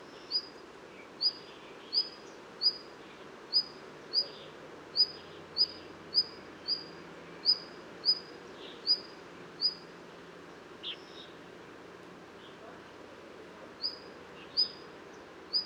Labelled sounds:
Red-flanked Bluetail (Tarsiger cyanurus)
- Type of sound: call
- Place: Dongyin Nursery, Taiwan
- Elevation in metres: 20
- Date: 2021-04-13 09:00